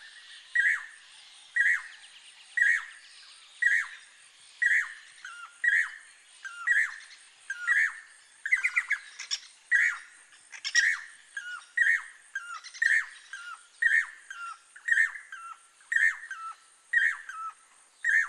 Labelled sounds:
Levaillant's Cuckoo (Clamator levaillantii)
- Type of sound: call